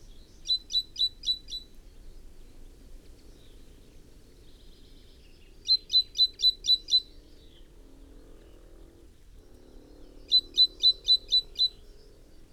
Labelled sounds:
Great Tit (Parus major)
- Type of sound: song